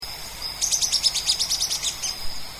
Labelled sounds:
Bay-ringed Tyrannulet (Phylloscartes sylviolus)
- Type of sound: song
- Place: Parque do Zizo, Sao Paulo State, Brazil
- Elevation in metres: 630
- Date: 2005-12-03 16:15
- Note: single song by parent while searching for food for nestlings nearby. Same individual as on other recording from Zizo. Inside forest, close to little stream